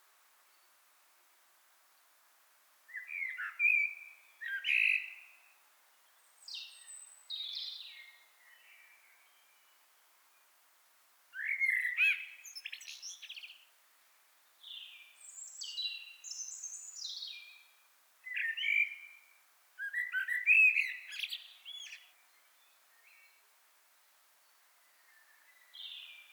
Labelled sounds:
Common Blackbird (Turdus merula)
- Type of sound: dawn song